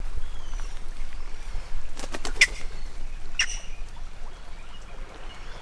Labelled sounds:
Striated Heron (Butorides striata)
- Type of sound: flight call
- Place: Antsiranana Urban, Antsiranana Province, Madagascar
- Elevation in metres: 0
- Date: 2021-02-22 09:45